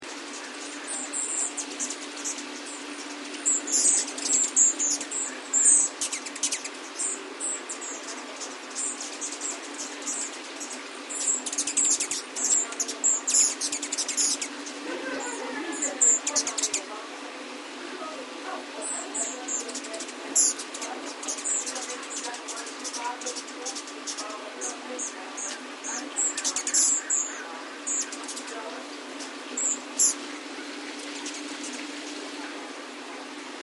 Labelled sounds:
Allen's Hummingbird (Selasphorus sasin)
- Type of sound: call
- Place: Huntington Library and Botanical Gardens, Los Angeles Cty., California, United States
- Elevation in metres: 200
- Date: 2012-06-29 15:35
- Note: Same rec session as XC131480. Birds sometimes as close as 3m away. Territorial combat and associated twittering. Recorded by the Didner Hall on the grounds, at a flowering exotic tree with large red curvy corolas. Filtered below 150 Hz to reduce wind and ambient street noise